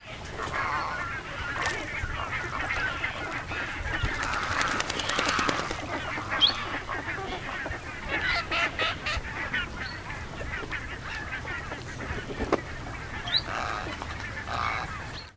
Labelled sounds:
Little Egret (Egretta garzetta)
- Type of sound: call
- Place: Schiermonnikoog, Schiermonnikoog, Friesland, Netherlands
- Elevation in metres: 0
- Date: 2014-10-16 17:00